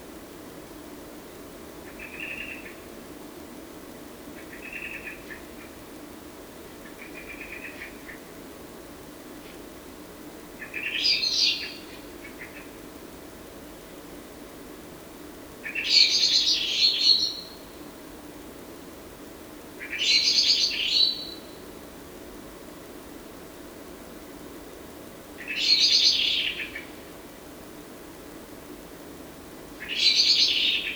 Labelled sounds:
Common Blackbird (Turdus merula)